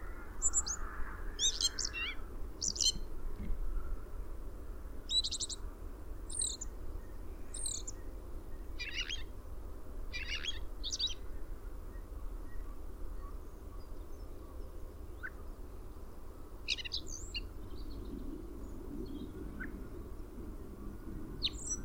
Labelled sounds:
Common Blackbird (Turdus merula)